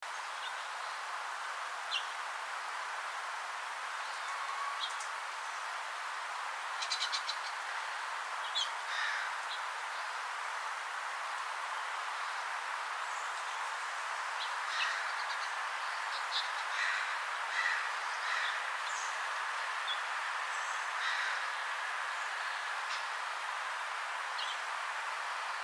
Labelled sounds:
Lesser Goldfinch (Spinus psaltria)
- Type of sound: call
- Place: 2310 North Wygant Street, North Portland, Multnomah County, Oregon, United States
- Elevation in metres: 60
- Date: 2018-08-10 15:04